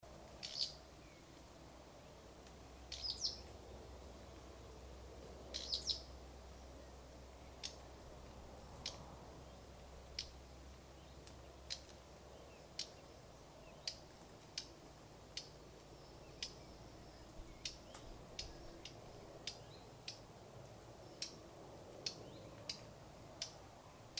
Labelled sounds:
Blyth's Reed Warbler (Acrocephalus dumetorum)
- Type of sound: alarm call
- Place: Neretas pagasts, Nereta Municipality, Latvia
- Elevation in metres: 100
- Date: 2016-07-07 08:31